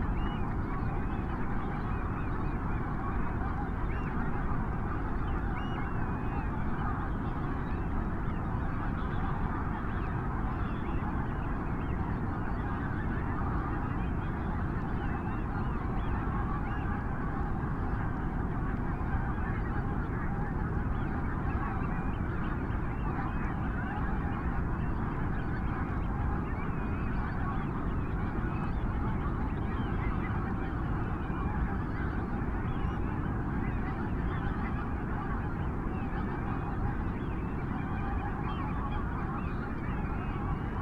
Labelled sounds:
Pink-footed Goose (Anser brachyrhynchus)